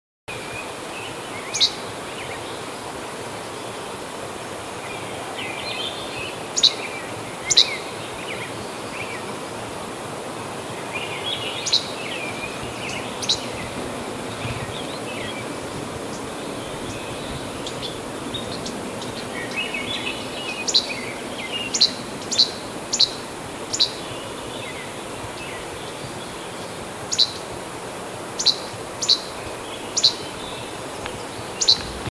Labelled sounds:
Least Flycatcher (Empidonax minimus)
- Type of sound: song
- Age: adult
- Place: Hazelton, Kitimat-Stikine, British Columbia, Canada
- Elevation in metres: 240
- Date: 2021-06-05 18:30
- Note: Audio file: HPF (80 Hz), normalized. Habitat: swamp riparian zone with thick underbrush at its edges. Behavior: perched at the highest tree tip in the clump of brush